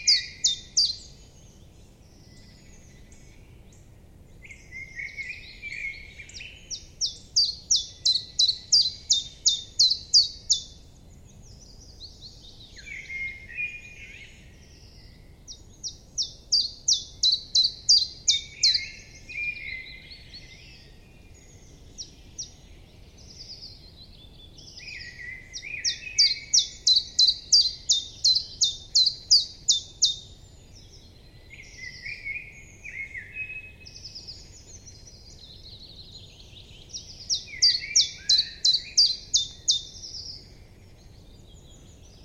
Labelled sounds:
Common Chiffchaff (Phylloscopus collybita)
- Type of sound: song